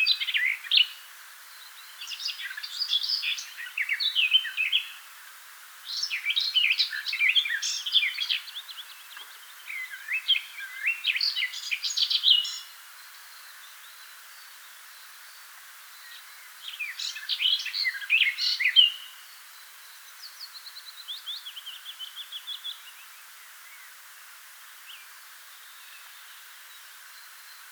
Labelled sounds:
Garden Warbler (Sylvia borin)